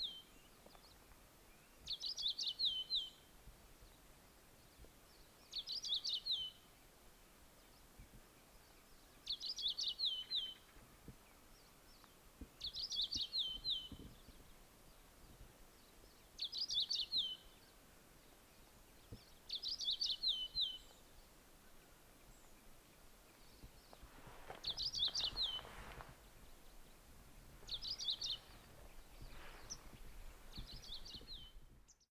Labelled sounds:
Long-tailed Rosefinch (Carpodacus sibiricus)
- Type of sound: call